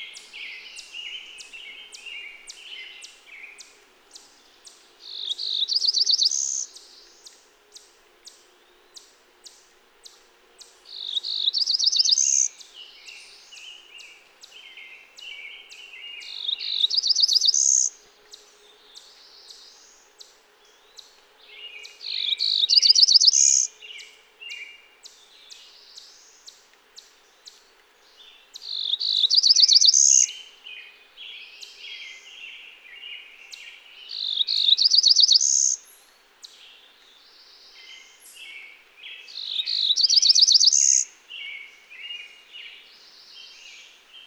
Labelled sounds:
Cerulean Warbler (Setophaga cerulea)
- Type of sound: song